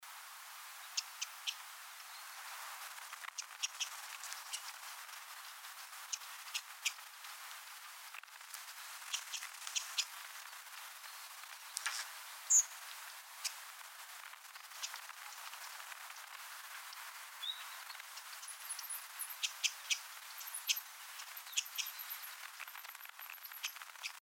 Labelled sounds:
Common Redstart (Phoenicurus phoenicurus)
- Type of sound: call
- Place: Palma, Illes Balears, Illes Balears, Spain
- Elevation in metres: 10
- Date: 2016-04-25 13:45